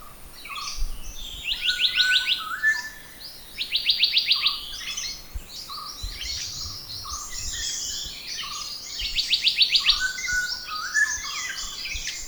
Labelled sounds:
Black-naped Monarch (Hypothymis azurea)
- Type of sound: call
- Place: Pullengode, Malappuram, Kerala, India
- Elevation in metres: 70
- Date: 2019-03-17 08:32